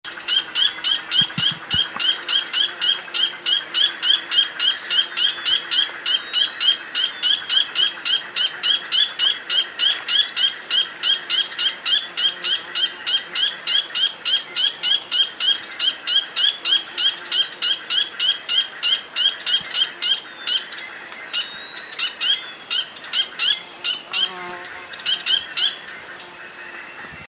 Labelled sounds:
Olive Sunbird (Cyanomitra olivacea)
- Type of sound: call
- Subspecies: guineensis
- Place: Ankasa NR, Ghana
- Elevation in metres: 100
- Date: 2016-04-10